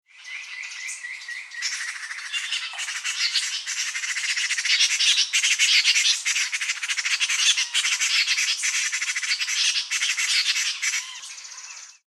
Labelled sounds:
Band-backed Wren (Campylorhynchus zonatus)
- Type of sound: song
- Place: La Selva biological station, Heredia, Costa Rica
- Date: 2010-03-14 10:15